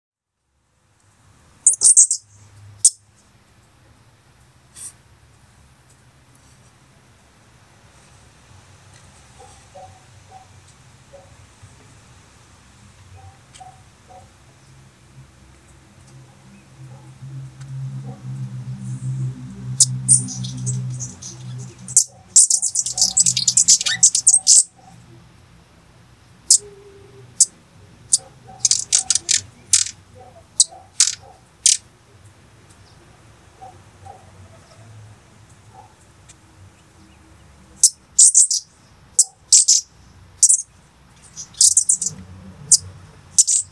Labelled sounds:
Sparkling Violetear (Colibri coruscans)
- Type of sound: song
- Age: adult
- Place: Quito, Distrito Metropolitano de Quito, Pichincha, Ecuador
- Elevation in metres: 2800
- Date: 2020-05-30 10:30